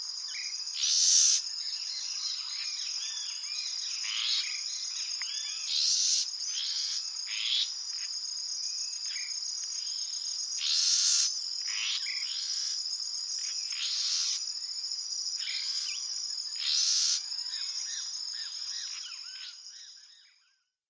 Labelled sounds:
House Wren (Troglodytes aedon)
- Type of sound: call
- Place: Reserva Ecológica de Guapi Açu (REGUA), RJ, Brazil
- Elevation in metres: 30
- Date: 2015-11-01 08:30